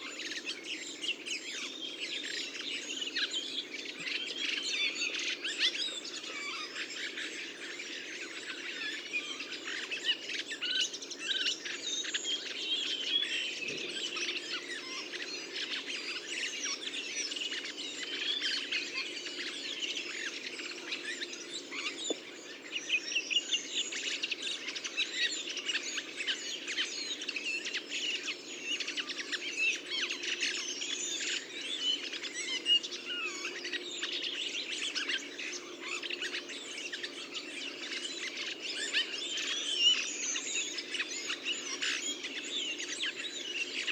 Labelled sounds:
Redwing (Turdus iliacus)
- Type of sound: song